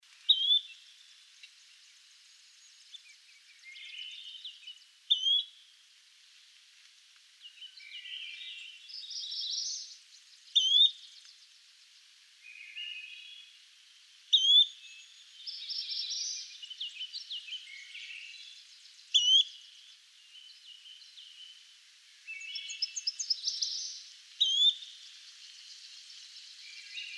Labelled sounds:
Yellow-bellied Flycatcher (Empidonax flaviventris)
- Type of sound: call
- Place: Luyben Mainline Access Road, Liard Highway, British Columbia, Canada
- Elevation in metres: 500
- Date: 2014-06-16 06:36
- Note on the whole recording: 3rd recording of this individual; one of same birds as recorded yesterday, but natural vocalization this time